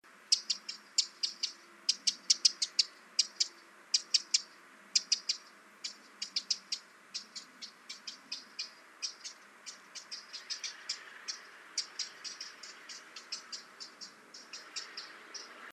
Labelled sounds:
Eurasian Wren (Troglodytes troglodytes)
- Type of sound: call
- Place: Gmina Pieniężno (near Łajsy), braniewski, warmińsko-mazurskie, Poland
- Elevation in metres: 70
- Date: 2016-02-14 15:00